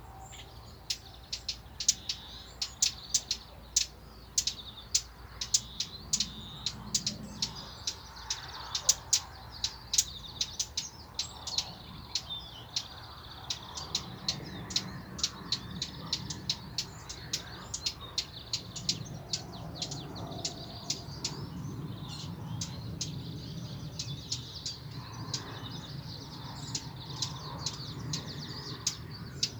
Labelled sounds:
Eurasian Blackcap (Sylvia atricapilla)
- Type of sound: call